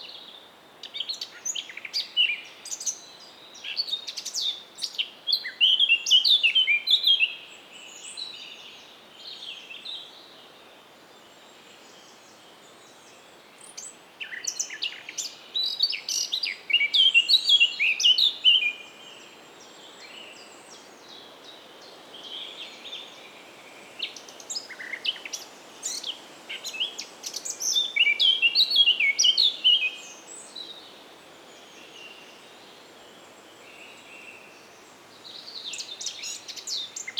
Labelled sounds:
Eurasian Blackcap (Sylvia atricapilla)
- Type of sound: song